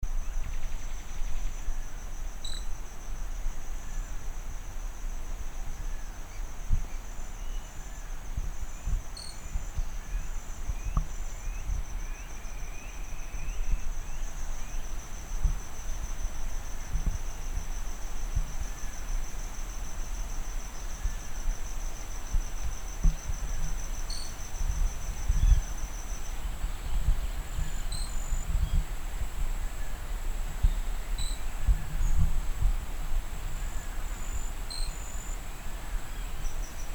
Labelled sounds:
Short-tailed Pygmy Tyrant (Myiornis ecaudatus)
- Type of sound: song
- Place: Ramal Seringal Cachoeira, Xapuri, Acre, Brazil
- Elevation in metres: 260
- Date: 2013-06-28 08:00